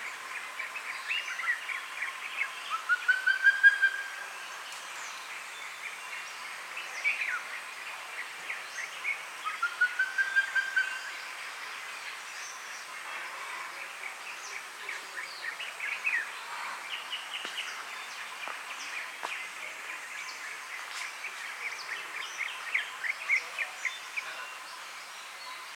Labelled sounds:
Crowned Eagle (Stephanoaetus coronatus)
- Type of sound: call